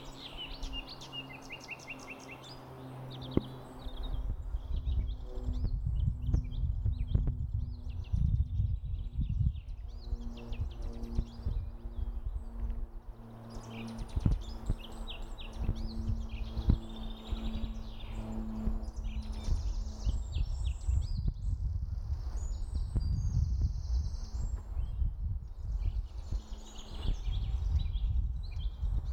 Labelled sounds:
Eurasian Blackcap (Sylvia atricapilla)
- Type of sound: song